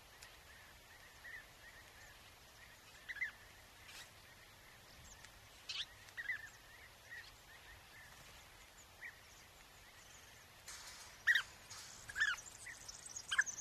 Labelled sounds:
European Bee-eater (Merops apiaster)